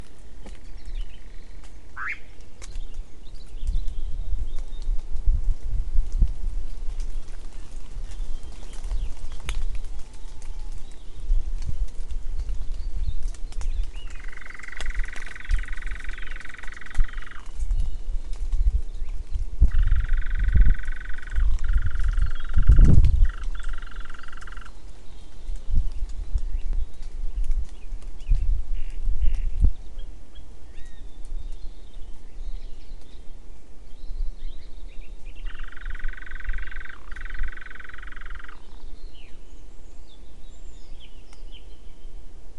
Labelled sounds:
European Nightjar (Caprimulgus europaeus)
- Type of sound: call, flight call, Trill
- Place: Bishops Wood, near Chipnall, Shropshire/Staffordshire, England, United Kingdom
- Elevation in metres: 140
- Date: 2022-06-08 03:30